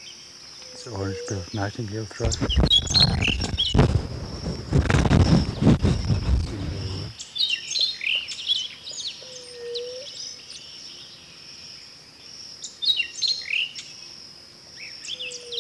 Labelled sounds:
White-tipped Dove (Leptotila verreauxi)
- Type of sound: song